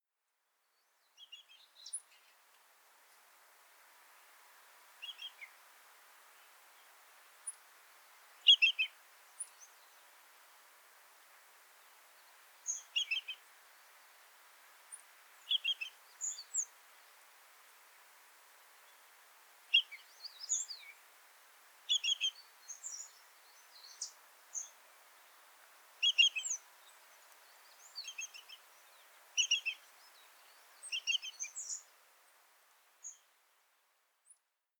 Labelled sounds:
Greater Yellowlegs (Tringa melanoleuca)
- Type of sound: call
- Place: Entrance Washington-Slagbaai NP, Bonaire, Netherlands
- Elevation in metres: 10
- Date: 2021-08-09 10:17